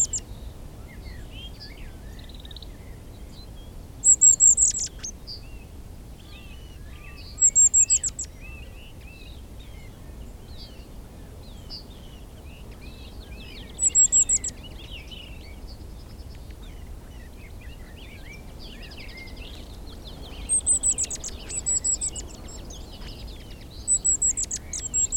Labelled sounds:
Long-tailed Tit (Aegithalos caudatus)